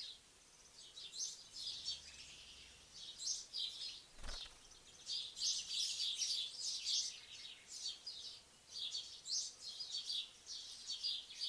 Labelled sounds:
House Sparrow (Passer domesticus)